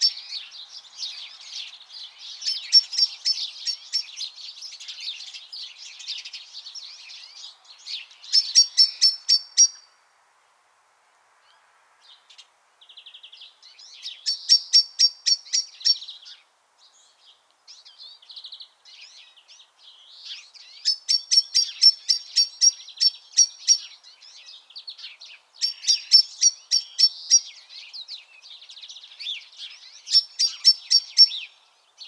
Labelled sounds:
Common Blackbird (Turdus merula)